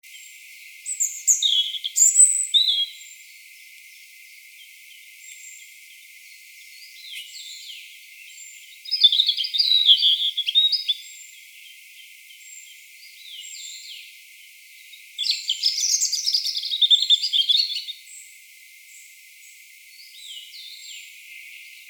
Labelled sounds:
European Robin (Erithacus rubecula)
- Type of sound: song
- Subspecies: tataricus
- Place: Cheboksary, gorod Cheboksary, Республика Чувашская - Чувашия, Russian Federation
- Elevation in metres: 190
- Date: 2014-07-03 10:00